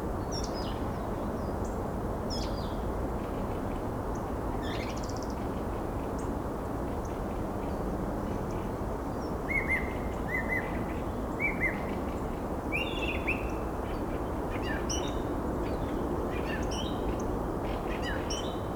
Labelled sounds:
Song Thrush (Turdus philomelos)
- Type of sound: song